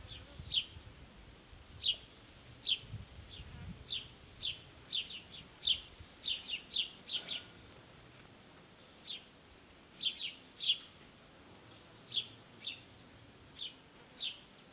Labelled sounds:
House Sparrow (Passer domesticus)
- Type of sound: call